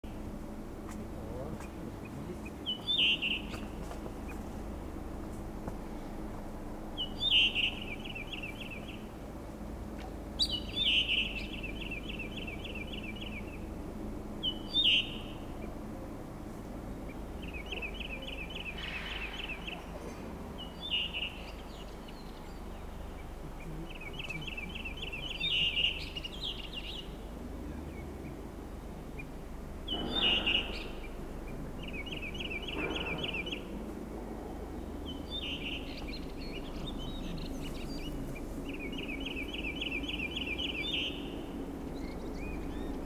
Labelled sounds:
Redwing (Turdus iliacus)
- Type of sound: song
- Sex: male
- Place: Purovsky District, Yamalo-Nenets Autonomous Okrug, Russian Federation
- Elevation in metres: 60
- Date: 2018-06-05 19:00